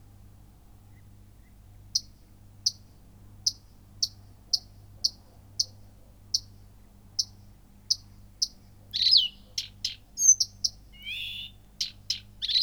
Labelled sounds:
Blyth's Reed Warbler (Acrocephalus dumetorum)